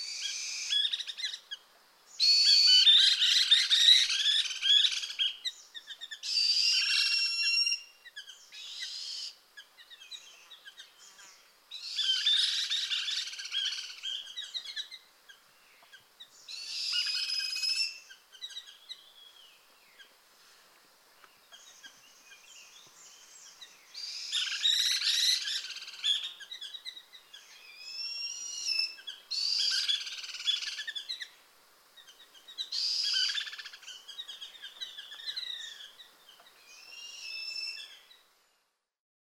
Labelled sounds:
White-throated Laughingthrush (Pterorhinus albogularis)